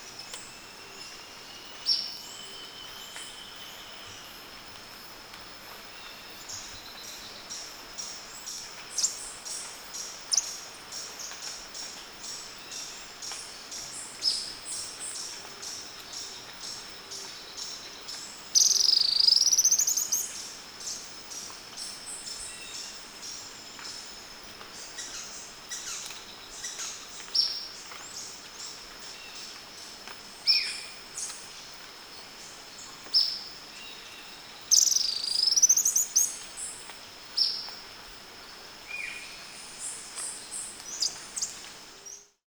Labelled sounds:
Marble-faced Bristle Tyrant (Pogonotriccus ophthalmicus)